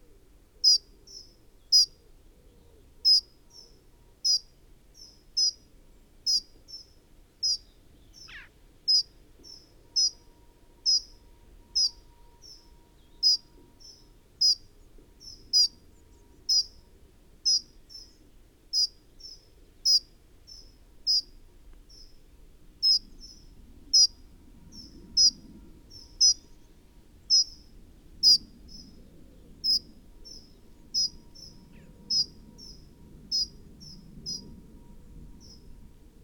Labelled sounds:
Dunnock (Prunella modularis)
- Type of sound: call